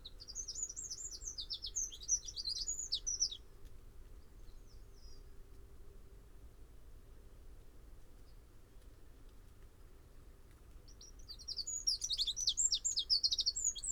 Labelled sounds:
Eurasian Wren (Troglodytes troglodytes)